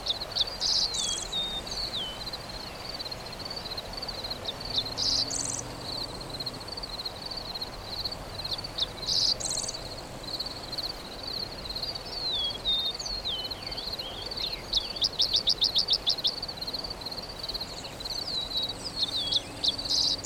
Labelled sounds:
Dickcissel (Spiza americana)
- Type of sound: song